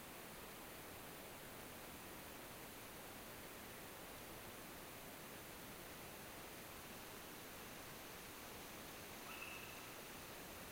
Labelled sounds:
Tawny Owl (Strix aluco)
- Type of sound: call